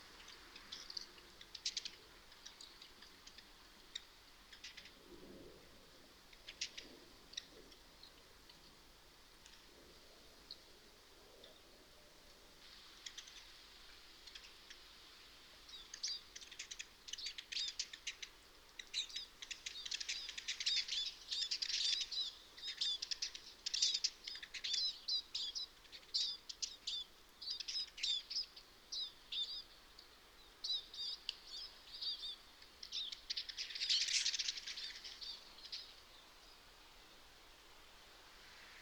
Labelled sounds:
Eurasian Siskin (Spinus spinus)
- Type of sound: call
- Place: Haiwan Forest Park, Fengxian, Shanghai, China
- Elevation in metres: 0
- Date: 2023-12-16 13:46